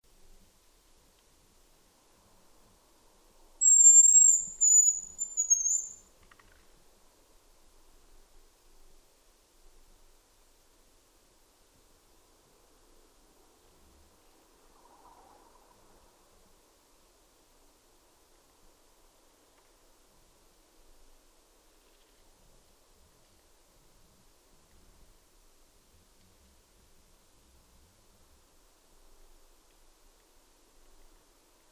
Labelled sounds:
Hazel Grouse (Tetrastes bonasia)
- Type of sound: song
- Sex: male
- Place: Gmina Stary Brus (near Kołacze), włodawski, lubelskie, Poland
- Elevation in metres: 150
- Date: 2016-02-27 16:00
- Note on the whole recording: Lonely male, singing two different stanzas